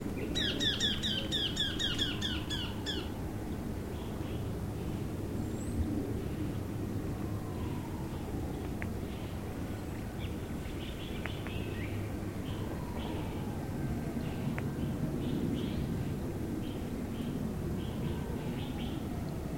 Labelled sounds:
Rufous-crowned Sparrow (Aimophila ruficeps)
- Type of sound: song
- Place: Rubio Canyon, Altadena, San Gabriel Mountains, Los Angeles County, California, United States
- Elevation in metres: 550
- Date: 2017-02-02 08:36